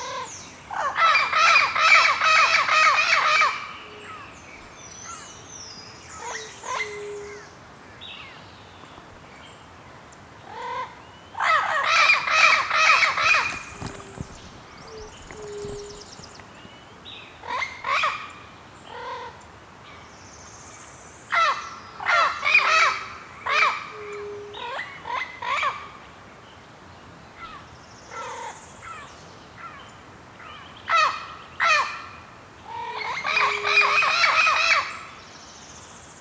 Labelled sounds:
Turquoise-fronted Amazon (Amazona aestiva)
- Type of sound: call